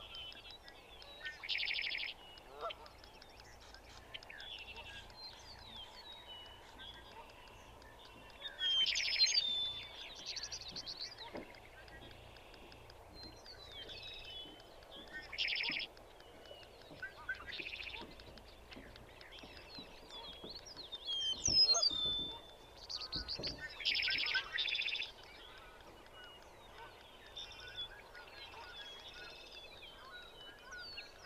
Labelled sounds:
Yellow Rail (Coturnicops noveboracensis)
- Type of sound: song